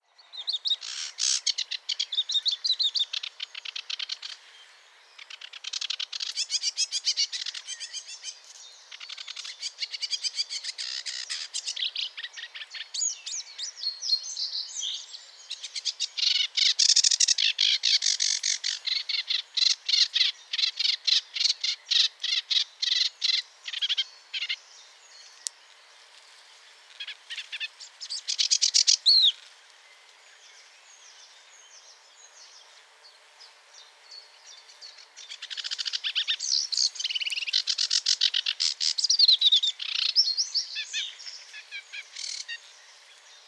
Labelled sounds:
Sedge Warbler (Acrocephalus schoenobaenus)
- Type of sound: song
- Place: Les Bréviaires, Yvelines, Île-de-France, France
- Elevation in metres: 170
- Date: 2019-03-30 07:00